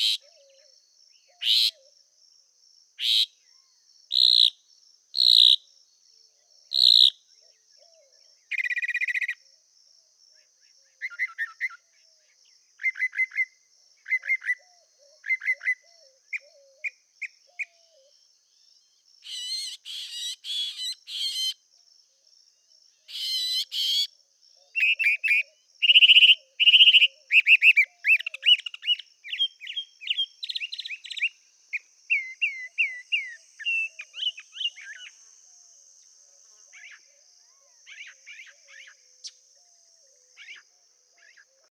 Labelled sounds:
Northern Mockingbird (Mimus polyglottos)